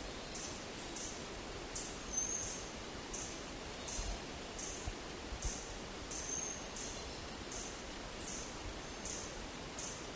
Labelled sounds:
Slate-colored Solitaire (Myadestes unicolor)
- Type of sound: song